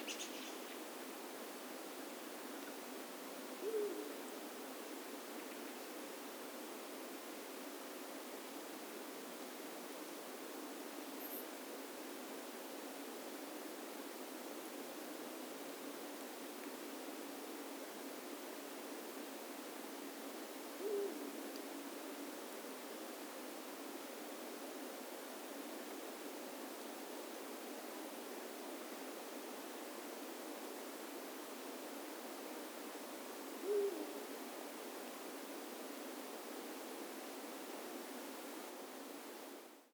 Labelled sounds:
Song Thrush (Turdus philomelos)
- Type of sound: song